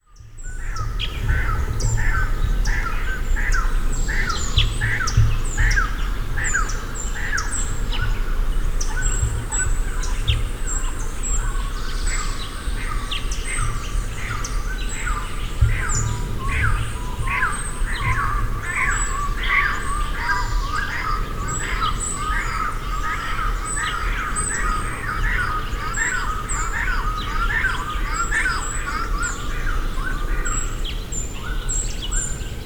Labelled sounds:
Long-tailed Wood Partridge (Dendrortyx macroura)
- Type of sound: song
- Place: Magdalena Contreras (near Ciudad de México), Distrito Federal, Mexico
- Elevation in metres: 3300
- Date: 2016-08-28 10:30
- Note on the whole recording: Microphone Parabolic 23 inches Ornitronik and recorder Tascam DR-40